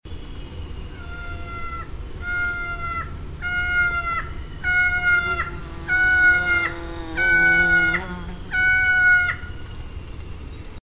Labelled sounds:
Slaty-backed Forest Falcon (Micrastur mirandollei)
- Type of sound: song
- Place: Serra dos Carajás. Near airport, Brazil
- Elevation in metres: 650
- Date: 2002-01-28 07:20
- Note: Terra firme secondary forest - after much playback - seen briefly as it flew across the road - Bret Whitney identified this as 'an infrequently heard (relative to the "owk'owk'OWK, OHWA-ohwa-ohwa-ohwa") song of M. mirandollei'